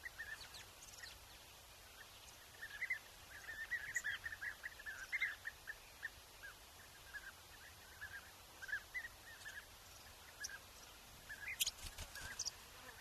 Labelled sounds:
European Bee-eater (Merops apiaster)